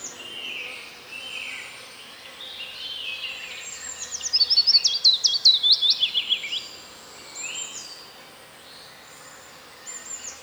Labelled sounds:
Willow Warbler (Phylloscopus trochilus)
- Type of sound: song